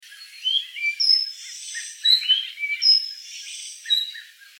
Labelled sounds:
Dark-backed Weaver (Ploceus bicolor)
- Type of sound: song
- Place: Dlinza Forest Nature Reserve, Kwazulu-Natal, South Africa
- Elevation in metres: 550
- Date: 2018-12-29 7:05